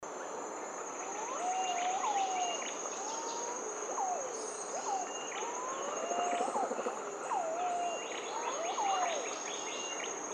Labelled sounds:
Thick-billed Green Pigeon (Treron curvirostra)
- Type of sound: song
- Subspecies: smicrus
- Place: North Siberut, Kepulauan Mentawai, West Sumatra, Indonesia
- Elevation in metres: 50
- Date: 2019-08-24 06:39
- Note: "Barusan Green Pigeon"